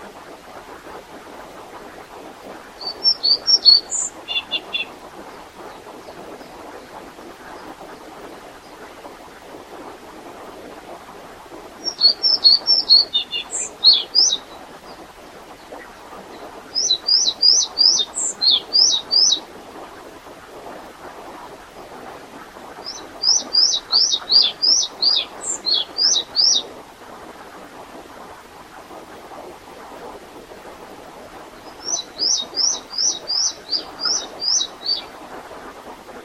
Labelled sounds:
Semicollared Flycatcher (Ficedula semitorquata)
- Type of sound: song